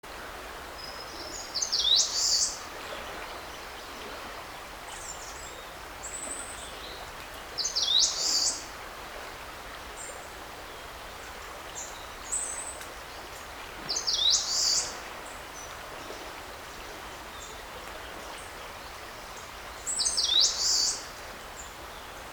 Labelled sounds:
Eastern Crowned Warbler (Phylloscopus coronatus)
- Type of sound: call
- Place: Mikhaylovskiy rayon, Primorskiy kray, Russian Federation
- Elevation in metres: 260
- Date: 2016-05-13 10:00